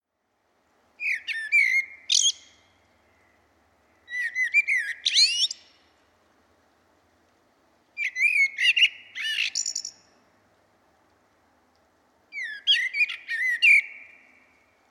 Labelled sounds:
Common Blackbird (Turdus merula)
- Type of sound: song
- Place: Umeå stad, Västerbottens län, Sweden
- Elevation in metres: 10
- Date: 2020-03-26 18:30